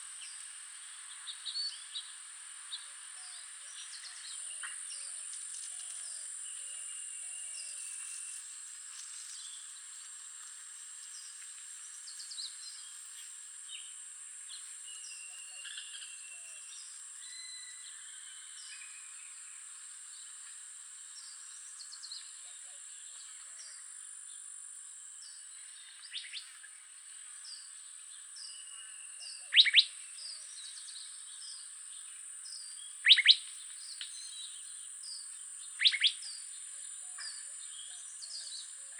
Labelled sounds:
Curve-billed Thrasher (Toxostoma curvirostre)
- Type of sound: call